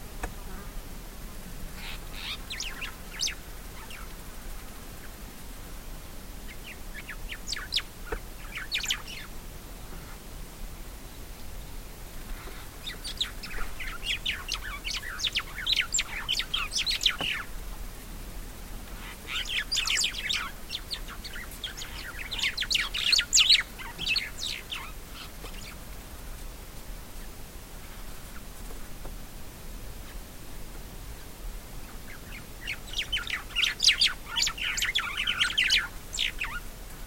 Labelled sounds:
White-browed Sparrow-Weaver (Plocepasser mahali)
- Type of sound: call
- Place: Cradock, Stormberg District, Eastern Cape, South Africa
- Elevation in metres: 1300
- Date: 2016-04-11 10:00